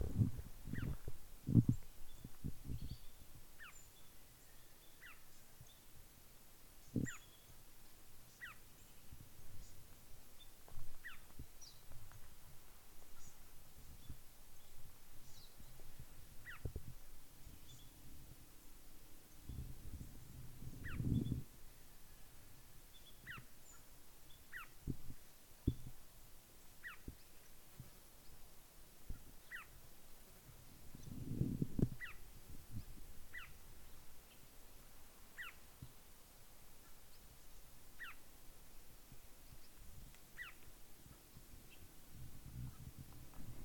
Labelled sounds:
Chapman's Antshrike (Thamnophilus zarumae)
- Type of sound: call
- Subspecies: zarumae
- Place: Piñas, Piñas, El Oro, Ecuador
- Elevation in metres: 1200
- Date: 2020-10-21 16:30